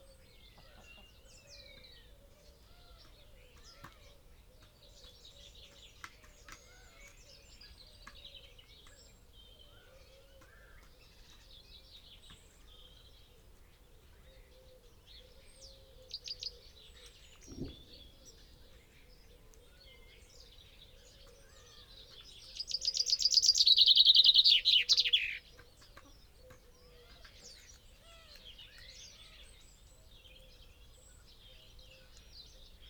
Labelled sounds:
Common Chaffinch (Fringilla coelebs)